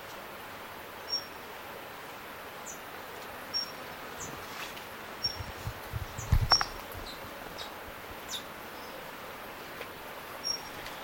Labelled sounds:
Bluish Flowerpiercer (Diglossa caerulescens)
- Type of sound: call